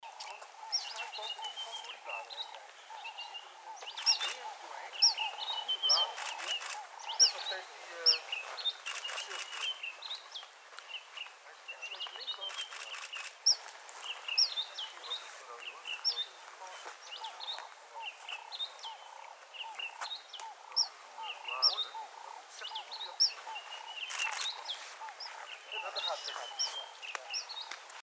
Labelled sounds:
Grey-headed Silverbill (Spermestes griseicapilla)
- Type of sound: call, flight call
- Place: Borena, Oromia, Ethiopia
- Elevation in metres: 1600
- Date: 2015-01-18 17:35
- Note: High 'see' of perched individual, flying off in the end of recording (last two calls)